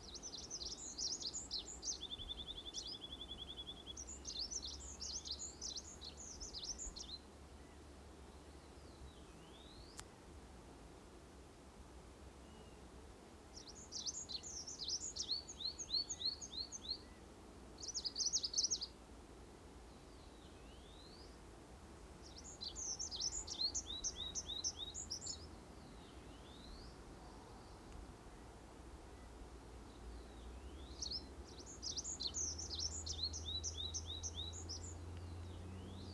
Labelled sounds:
Olive-backed Pipit (Anthus hodgsoni)
- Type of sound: song